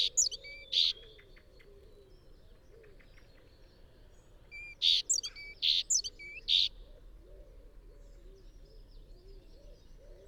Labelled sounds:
Great Tit (Parus major)
- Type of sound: call